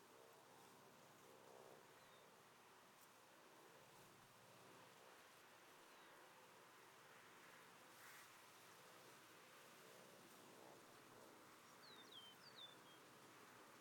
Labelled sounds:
Western Meadowlark (Sturnella neglecta)
- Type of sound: song